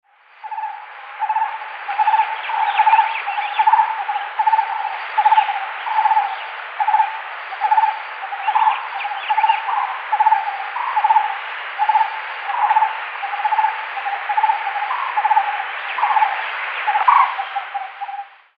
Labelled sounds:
Brown-headed Barbet (Psilopogon zeylanicus)
- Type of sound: song
- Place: Ratnapura, Sri Lanka
- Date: 2002-12-24